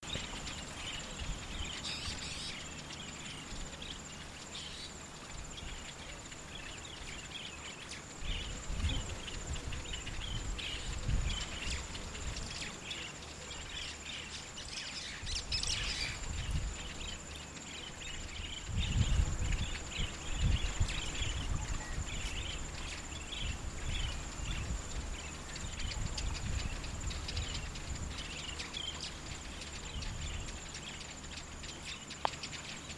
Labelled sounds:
White-throated Bee-eater (Merops albicollis)
- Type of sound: call, song, roosting calls
- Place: Buffalo Springs and Samburu Reserves, Isiolo, Kenya
- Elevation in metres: 850
- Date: 2015-04-04 18:30